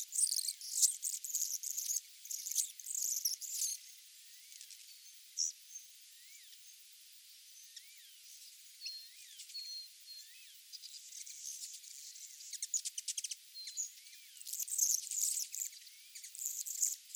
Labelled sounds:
Anna's Hummingbird (Calypte anna)
- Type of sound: song